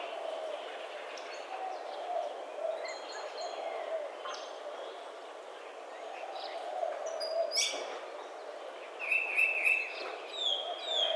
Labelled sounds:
Chinese Blackbird (Turdus mandarinus)